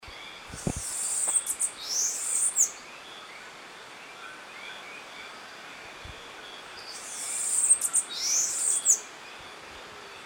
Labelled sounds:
Bananaquit (Coereba flaveola)
- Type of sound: song
- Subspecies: portoricensis
- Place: Casa Cubuy, El Yunque NP, Puerto Rico
- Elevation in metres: 400
- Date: 2009-04-04 06:05
- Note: Natural songs in montane, disturbed humid forest